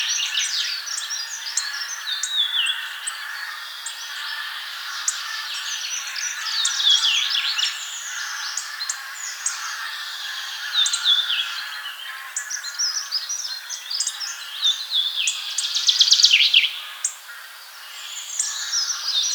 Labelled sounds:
Hawfinch (Coccothraustes coccothraustes)
- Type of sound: call, song
- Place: Verdalsora, Verdal, Nord-Trøndelag, Norway
- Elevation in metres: 60
- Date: 2015-04-19 07:00